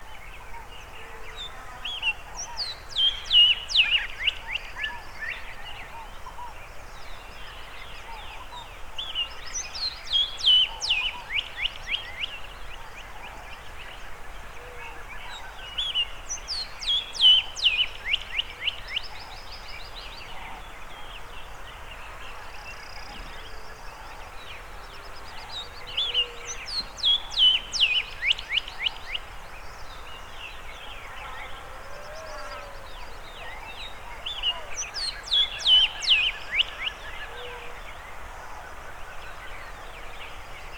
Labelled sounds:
Vermilion Cardinal (Cardinalis phoeniceus)
- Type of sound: song
- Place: Foothills of Serrania de San Luis, Falcon 50 -, Venezuela
- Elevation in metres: 200
- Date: 1997-07-06 07:00